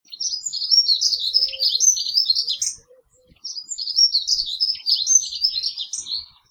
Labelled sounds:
Dunnock (Prunella modularis)
- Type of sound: song
- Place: Montardon, Pyrénées-Atlantiques, Aquitaine, France
- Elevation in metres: 200
- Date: 2012-06-13 06:30